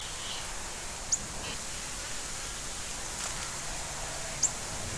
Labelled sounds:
Pyrrhuloxia (Cardinalis sinuatus)
- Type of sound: call
- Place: La Noria Road, Sinaloa, Mexico
- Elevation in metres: 0
- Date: 2002-04-04 17:00
- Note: ID certainty 100%. (Archiv. tape 146 side B track 17 seq. A)